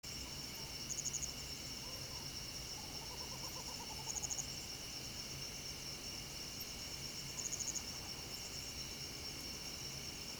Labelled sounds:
Pacific Screech Owl (Megascops cooperi)
- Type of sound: song
- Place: Chomes, Puntarenas, Costa Rica
- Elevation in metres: 0
- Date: 2017-01-23 23:30